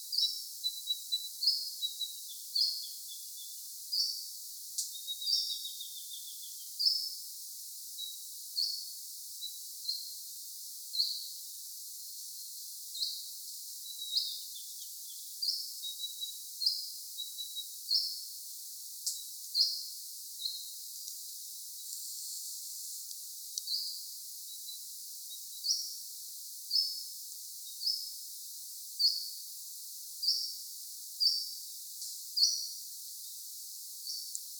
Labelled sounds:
Olive Sunbird (Cyanomitra olivacea)
- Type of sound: call
- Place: Suni camp surroundings, daily trips, Chita Forest, southern Udzungwa Scarp, Tanzania
- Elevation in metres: 1529
- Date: 2019-07-13 08:06